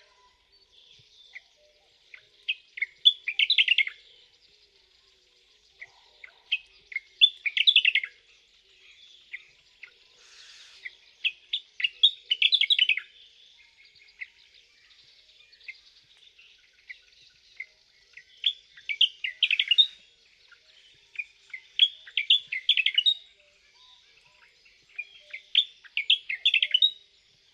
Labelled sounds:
Gray's Grasshopper Warbler (Helopsaltes fasciolatus)
- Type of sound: song